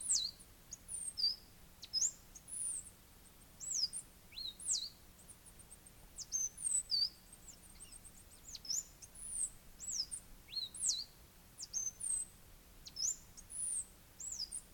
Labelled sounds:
Grey-browed Brushfinch (Arremon assimilis)